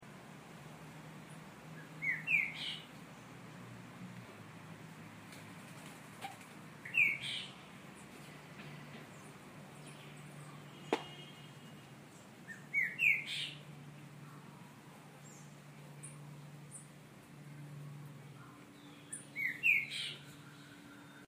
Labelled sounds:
Streaked Saltator (Saltator striatipectus)
- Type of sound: song
- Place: Lima, Santiago de Surco, Peru
- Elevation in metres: 160
- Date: 2019-02-24 15:30
- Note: Posible macho de una familia de 4 (01 macho - 01 hembra y 02 juveniles sin sexear aún)